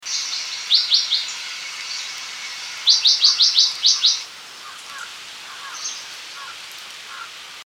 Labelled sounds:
Yellow-eared Bulbul (Pycnonotus penicillatus)
- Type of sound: song?
- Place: Victoria Park, Nuwara Eliya, Central Province, Sri Lanka
- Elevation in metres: 1900
- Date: 2014-12-18